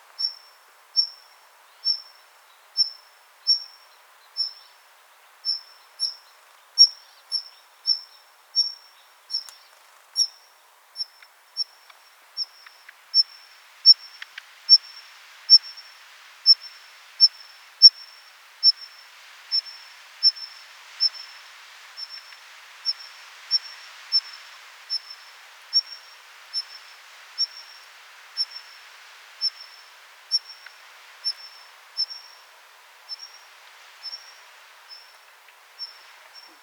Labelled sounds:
Daurian Redstart (Phoenicurus auroreus)
- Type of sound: call
- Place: Baikal Ringing Station, Tankhoy, Irkutsk, Russian Federation
- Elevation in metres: 440
- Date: 2018-05-15 11:56